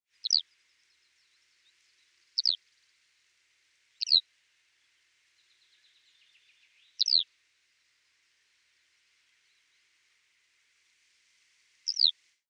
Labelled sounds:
Eurasian Skylark (Alauda arvensis)
- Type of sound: call, flight call
- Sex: male
- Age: adult
- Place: Półwysep Helski, Poland
- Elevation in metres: 0
- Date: 2020-06-12 18:00